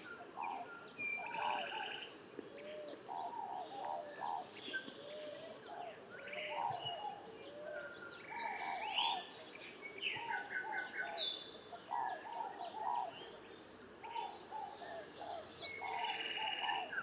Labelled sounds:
Inca Dove (Columbina inca)